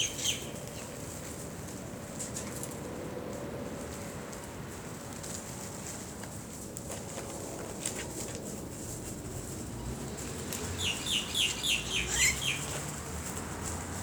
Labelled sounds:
Common Myna (Acridotheres tristis)
- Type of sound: song